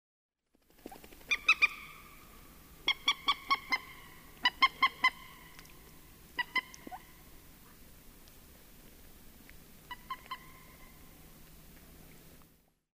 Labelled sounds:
Common Moorhen (Gallinula chloropus)
- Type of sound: flight call, nocturnal flight call
- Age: adult
- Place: Gmina Kampinos (near Kampinos), warszawski zachodni, mazowieckie, Poland
- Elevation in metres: 90
- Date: 2020-04-04 05:00